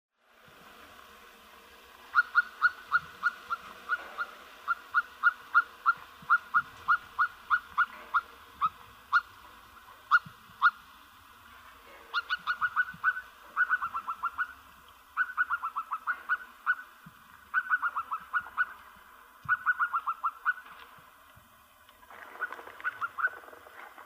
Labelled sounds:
Common Poorwill (Phalaenoptilus nuttallii)
- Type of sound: call
- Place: Dugout Wells, Big Bend NP, Brewster Co, Texas, United States
- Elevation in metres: 1100
- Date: 2011-06-17 21:25